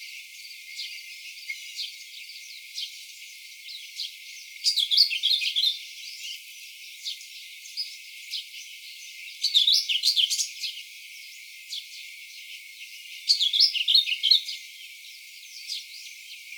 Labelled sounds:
Common Whitethroat (Curruca communis)
- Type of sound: song